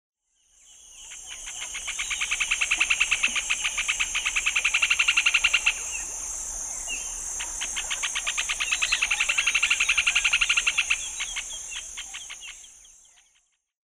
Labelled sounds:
Rufous Hornero (Furnarius rufus)
- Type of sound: song
- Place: São Desidério, Bahia., Brazil
- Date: 2010-01-05 5:24